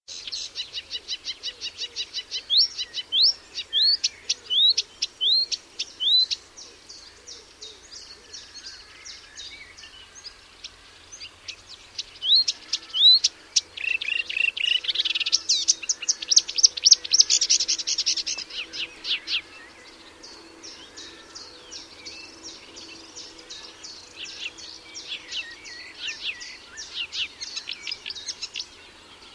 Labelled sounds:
Marsh Warbler (Acrocephalus palustris)
- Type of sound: song
- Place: Le Sappey en Chartreuse, France
- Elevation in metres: 1000
- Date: 2011-06-10 08:30